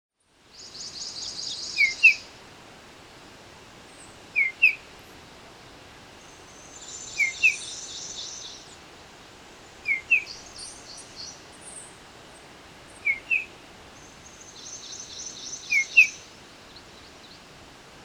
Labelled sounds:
Orange Bullfinch (Pyrrhula aurantiaca)
- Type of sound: call
- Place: Lidder Valley, left bank upstream from Lidderwat, Jammu and Kashmir, India
- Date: 2019-06-23 16:11